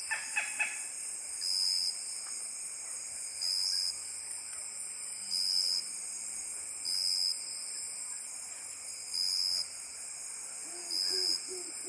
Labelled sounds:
Invisible Rail (Habroptila wallacii)
- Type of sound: alarm call